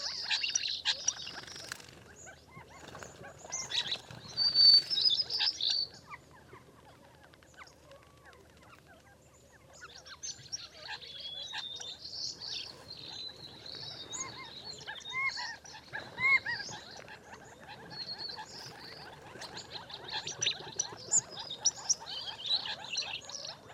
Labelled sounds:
Gambel's Quail (Callipepla gambelii)